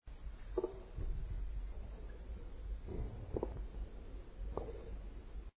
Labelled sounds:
Robust Woodpecker (Campephilus robustus)
- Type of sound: drumming
- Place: Reserva Guaraní, Misiones, -26.55, -54.13, Argentina
- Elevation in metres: 460
- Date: 2005-03-31 07:00